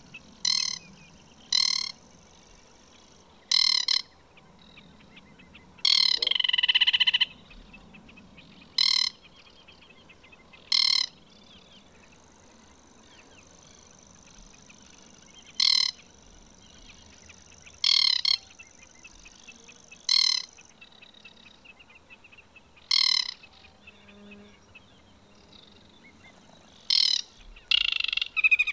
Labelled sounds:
Aquatic Warbler (Acrocephalus paludicola)
- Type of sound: song